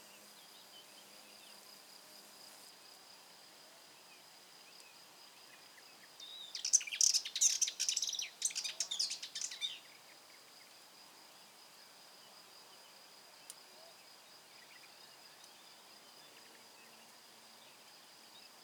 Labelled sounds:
Eastern Subalpine Warbler (Curruca cantillans)